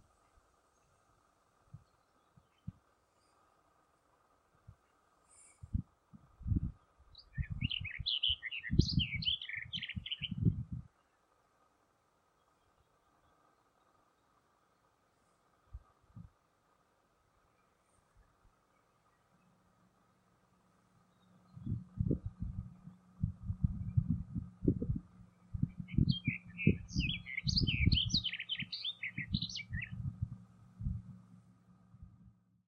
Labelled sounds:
Barred Warbler (Curruca nisoria)
- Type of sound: song